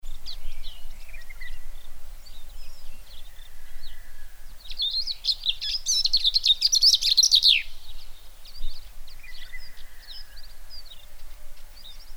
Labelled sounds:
Cape Grassbird (Sphenoeacus afer)
- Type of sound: song
- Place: Eweni, Champagne Castle, Drakensberg, KwaZulu-Natal, South Africa
- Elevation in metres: 1500
- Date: 2015-11-21 06:30
- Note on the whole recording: Singing loudly from mixed thicket of ferns and tall grass at forest edge